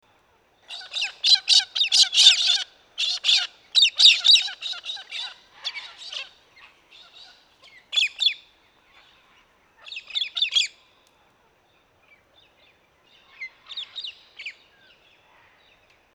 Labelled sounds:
Galah (Eolophus roseicapilla)
- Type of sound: call
- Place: Lake Hattah, Hattah-Kulkyne National Park, Victoria, Australia
- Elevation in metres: 50
- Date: 2016-01-17 19:00
- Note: calls from a small group of birds flushing from a large roost at the edge of the lake